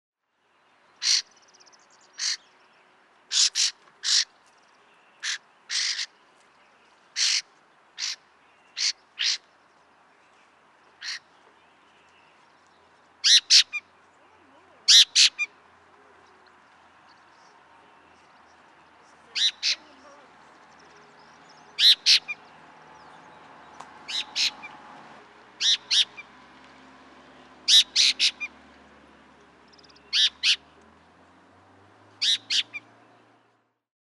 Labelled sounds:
Giant Babax (Pterorhinus waddelli)
- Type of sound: call
- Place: Monastery south of Lhasa, China
- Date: 2019-07-24 11:00